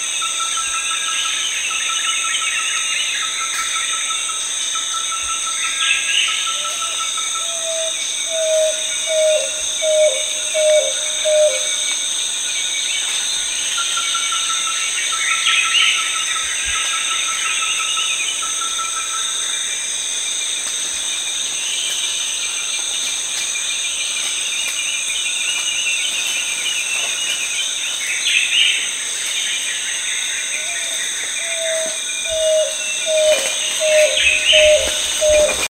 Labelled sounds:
Bare-cheeked Trogon (Apaloderma aequatoriale)
- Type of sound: song